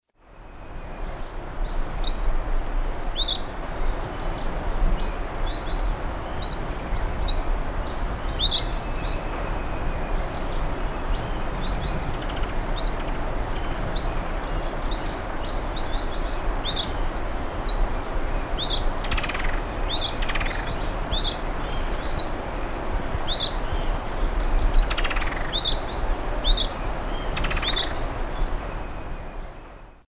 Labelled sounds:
Bran-colored Flycatcher (Myiophobus fasciatus)
- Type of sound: dawn song
- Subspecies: crypterythrus
- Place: Pichincha: Reserva Maquipucuna, Ecuador
- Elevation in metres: 1300